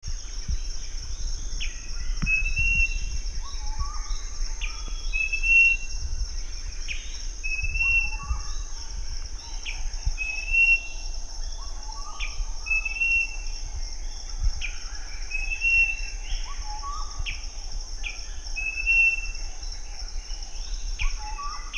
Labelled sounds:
Blackcap Illadopsis (Illadopsis cleaveri)